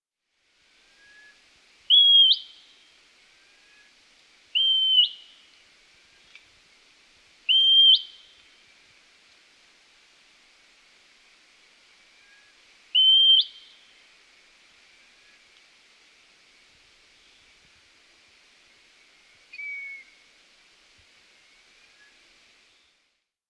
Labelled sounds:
Streak-throated Bush Tyrant (Myiotheretes striaticollis)
- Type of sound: song?
- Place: Manu road high, Peru
- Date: 2009-07-19 07:30
- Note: ID certainty 100%. (Archiv. tape 541 side A track 55 seq. A)